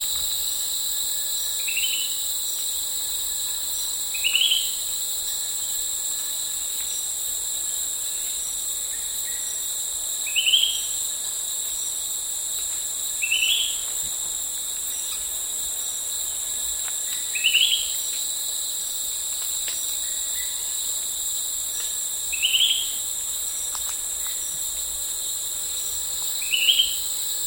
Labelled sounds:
Spectacled Bulbul (Ixodia erythropthalmos)
- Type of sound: song
- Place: Borneo Nature Lodge, Kota Kinabatangan, Sabah, Borneo, Malaysia
- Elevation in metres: 10
- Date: 2013-08-22 12:30